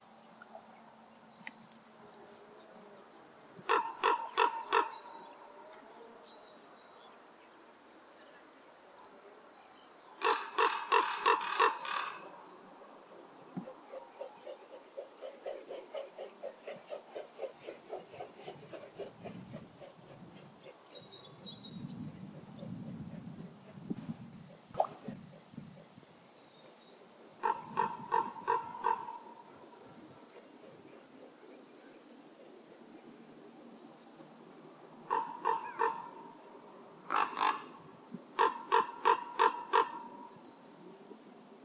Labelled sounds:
Northern Raven (Corvus corax)
- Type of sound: call, flight call
- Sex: female, male
- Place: Gmina Płoskinia (near Piórkowo), Braniewo County, Warmian-Masurian Voivodeship, Poland
- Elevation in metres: 40
- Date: 2014-02-24 09:30